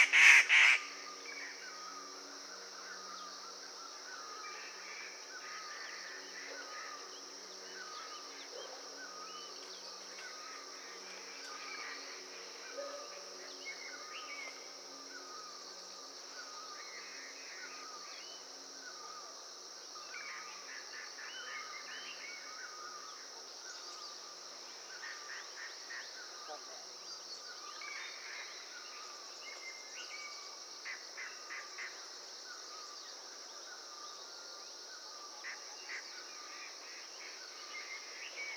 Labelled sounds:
Grey Treepie (Dendrocitta formosae)
- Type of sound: call